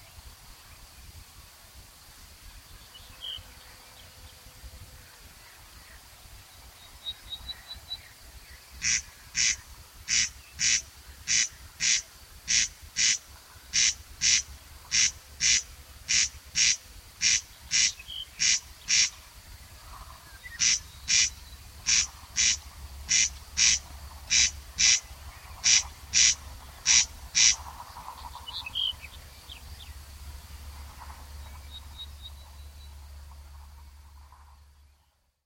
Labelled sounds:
Corn Crake (Crex crex)
- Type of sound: song